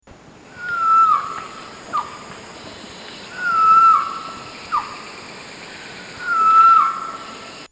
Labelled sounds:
Pavonine Quetzal (Pharomachrus pavoninus)
- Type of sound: song
- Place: Explor Napo Lodge (canopy walkway), Peru
- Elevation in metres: 120
- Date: 2004-08-13